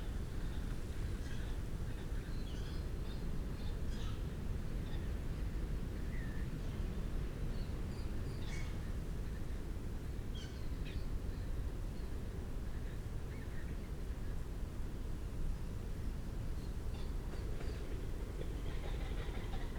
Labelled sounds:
Common Pheasant (Phasianus colchicus)
- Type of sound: call